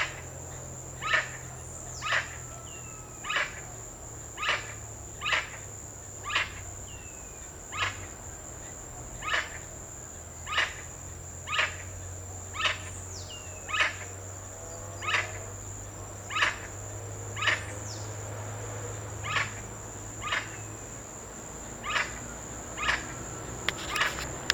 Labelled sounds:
Colombian Chachalaca (Ortalis columbiana)
- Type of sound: call